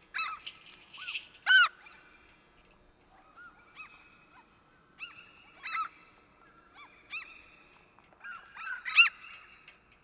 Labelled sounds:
Short-billed Gull (Larus brachyrhynchus)
- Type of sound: call